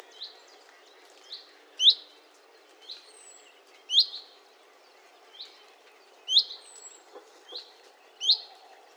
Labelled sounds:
Common Chaffinch (Fringilla coelebs)
- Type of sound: call
- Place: Parking - National Nature Reserve Beauguillot (near Sainte-Marie-du-Mont), Manche, Normandy, France
- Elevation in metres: 0
- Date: 2024-03-06 09:35